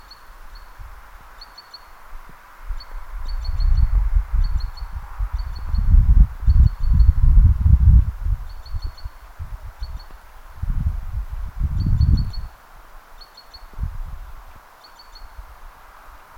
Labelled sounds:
Great Tit (Parus major)
- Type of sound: call
- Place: Gmina Lubomierz (near Popielówek), lwówecki, Dolnośląskie, Poland
- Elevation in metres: 480
- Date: 2021-02-21 14:00
- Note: Habitat: a small forest in the middle of the fields